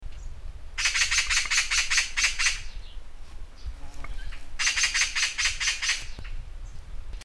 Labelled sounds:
Oriental Magpie (Pica serica)
- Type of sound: call
- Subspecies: anderssoni
- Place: Fujin Hei Yupao National Wetlands Park, Heilongjiang, China
- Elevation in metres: 60
- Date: 2012-07-04 11:35
- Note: I am guessing the subspecies based on range. This species is one of the most common birds seen in this part of China, and was very common in small woodlots everywhere